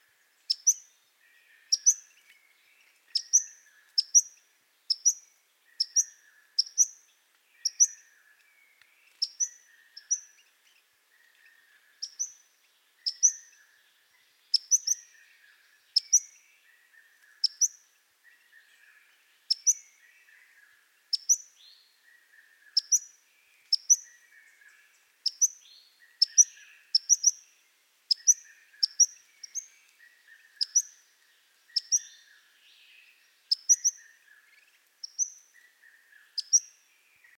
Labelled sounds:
Yellow-throated Woodland Warbler (Phylloscopus ruficapilla)
- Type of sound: song